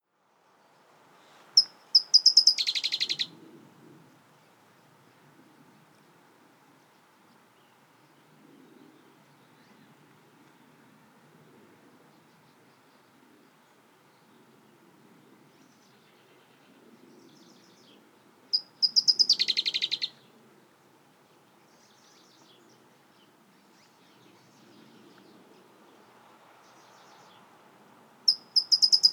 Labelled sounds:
California Towhee (Melozone crissalis)
- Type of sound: song
- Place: California (near Greenfield), Monterey County, California, United States
- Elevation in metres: 650
- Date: 2017-04-23 9:06
- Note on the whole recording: This Towhee was singing high up in an oak tree in a savanna